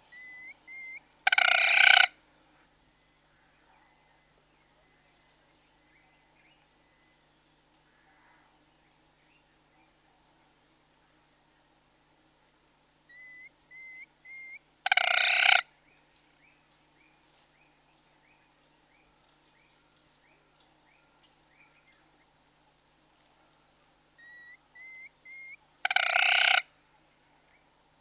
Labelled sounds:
African Broadbill (Smithornis capensis)
- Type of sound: song